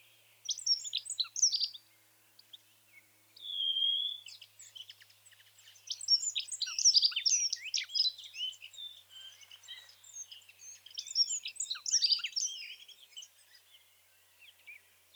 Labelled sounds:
Dunnock (Prunella modularis)
- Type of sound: song